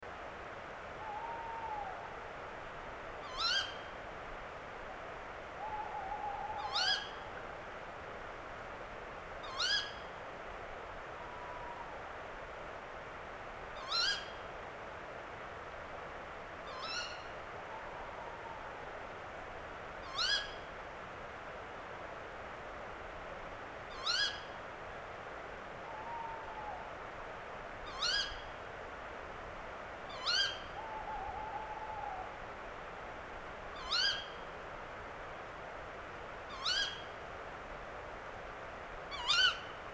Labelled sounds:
Tawny Owl (Strix aluco)
- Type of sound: song
- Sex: male
- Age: adult
- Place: Stupava, Malacky District, Bratislava Region, Slovakia
- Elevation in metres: 340
- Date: 2017-04-11 20:00
- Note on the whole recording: old forest stand